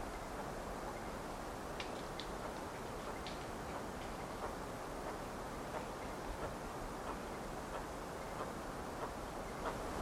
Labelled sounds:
White-throated Toucanet (Aulacorhynchus albivitta)
- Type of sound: song